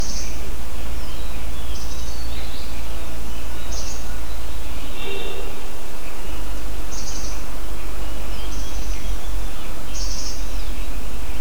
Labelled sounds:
Black-and-orange Flycatcher (Ficedula nigrorufa)
- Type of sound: call
- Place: Kodaikanal, Dindigul, Tamil Nadu, India
- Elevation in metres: 2100
- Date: 2018-09-04 08:10